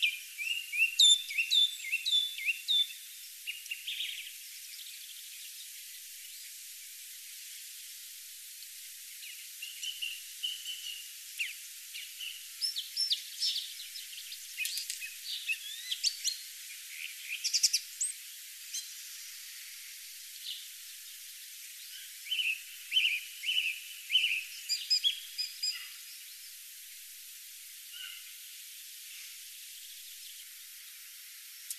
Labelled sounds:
Song Thrush (Turdus philomelos)
- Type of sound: song